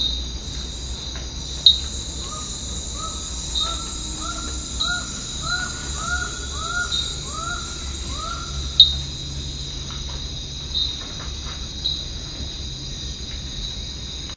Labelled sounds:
Collared Forest Falcon (Micrastur semitorquatus)
- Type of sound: song